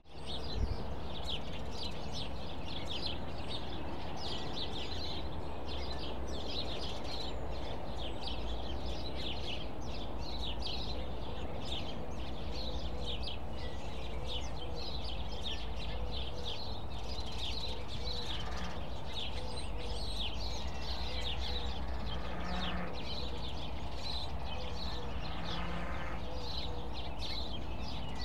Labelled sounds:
House Sparrow (Passer domesticus)
- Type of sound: call, song
- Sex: female, male
- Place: Lower Latham, Weld County, Colorado, United States
- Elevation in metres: 1400
- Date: 2016-04-14 06:51
- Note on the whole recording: A whole flock of sparrows in several Cottonwood Trees above a dairy farm. I estimated the flock size as about 500 birds